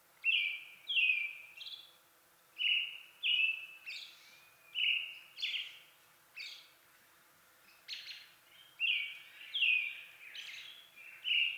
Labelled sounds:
American Robin (Turdus migratorius)